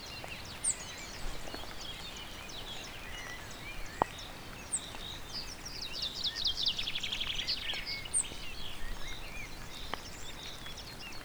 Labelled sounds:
Rock Bunting (Emberiza cia)
- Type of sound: call
- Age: adult
- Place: Diósjenő, Rétság District, Nógrád County, Hungary
- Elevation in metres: 600
- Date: 2015-05-02 11:30
- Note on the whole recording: Not modified. Light rain. TheRock Bunting uttered "zip" calls on a rocky hillside surrounded by deciduous woodland